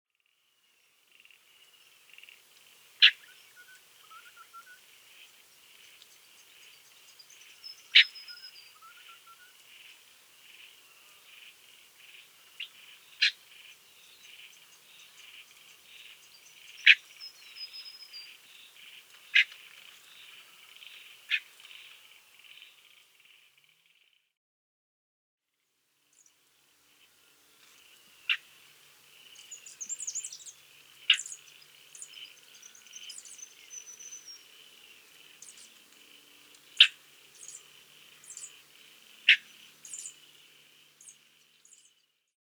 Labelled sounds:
Australian Reed Warbler (Acrocephalus australis)
- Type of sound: call
- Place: Wesley Vale, Latrobe Council, Tasmania, Australia
- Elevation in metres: 0
- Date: 2019-10-23 09:00